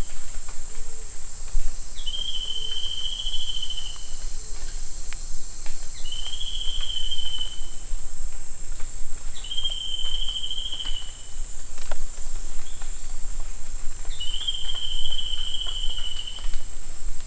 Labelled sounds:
Trilling Gnatwren (Ramphocaenus melanurus)
- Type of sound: song